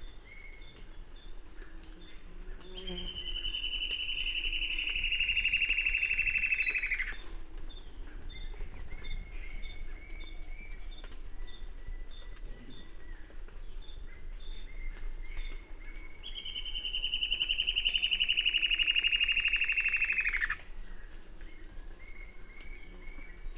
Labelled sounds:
White-browed Antbird (Myrmoborus leucophrys)
- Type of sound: song